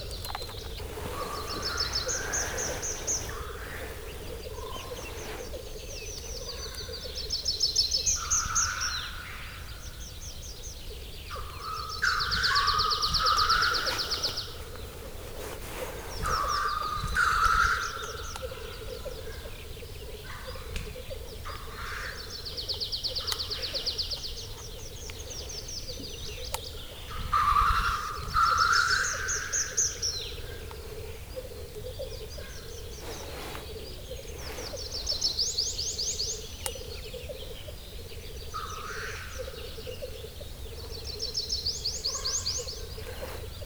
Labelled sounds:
Tree Pipit (Anthus trivialis)
- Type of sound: song